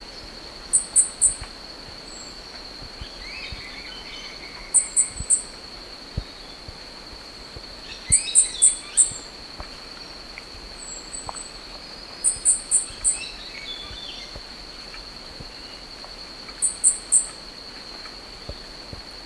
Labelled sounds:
Snowy-browed Flycatcher (Ficedula hyperythra)
- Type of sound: begging call
- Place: North Taliabu, Kepulauan Sula, North Maluku, Indonesia
- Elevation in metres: 1300
- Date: 2013-12-11 10:00
- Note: Slight noise removal. Bird perched in dwarf forest at peak